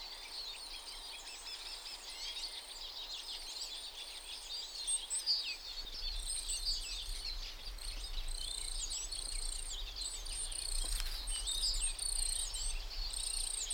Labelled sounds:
Coal Tit (Periparus ater)
- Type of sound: call